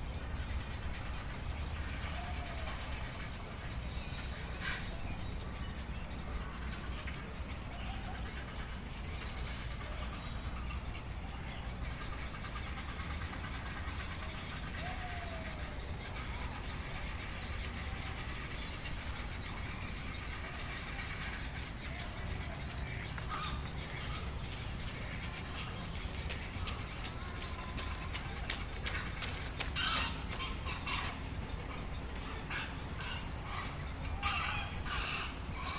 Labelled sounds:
Grey Heron (Ardea cinerea)